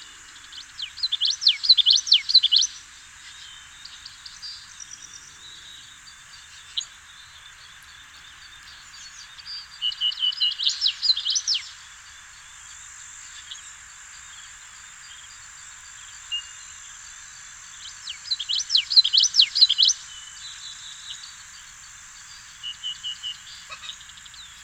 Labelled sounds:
Common Yellowthroat (Geothlypis trichas)